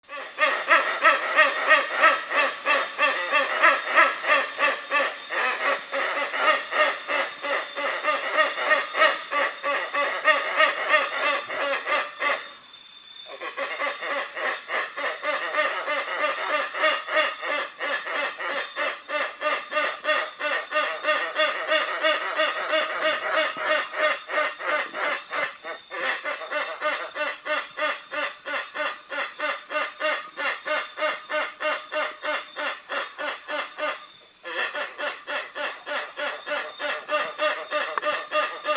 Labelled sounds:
Blyth's Hornbill (Rhyticeros plicatus)
- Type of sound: call, duet
- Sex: male
- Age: adult
- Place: Yembun, Tambrauw Regency, West Papua, Indonesia
- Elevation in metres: 800
- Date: 2023-10-01 09:00
- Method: in the hand